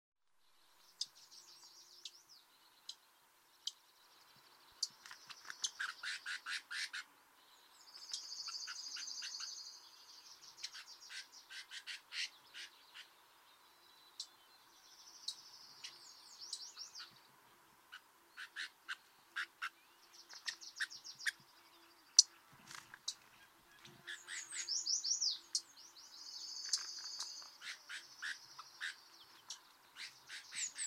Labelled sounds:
Lincoln's Sparrow (Melospiza lincolnii)
- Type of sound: call
- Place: Teller road, Nome, Alaska, United States
- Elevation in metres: 10
- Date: 2016-06-01 08:00